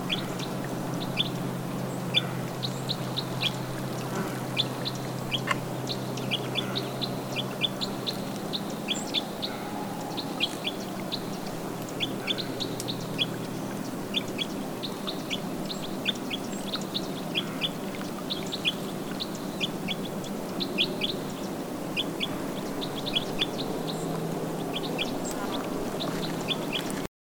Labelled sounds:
Red Crossbill (Loxia curvirostra)
- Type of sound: call